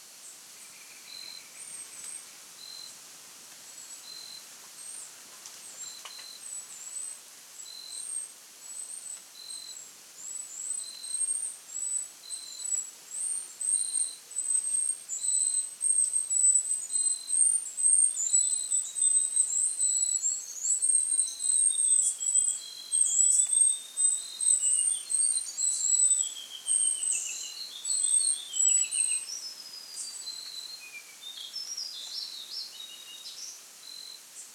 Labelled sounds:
Bagobo Babbler (Leonardina woodi)
- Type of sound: song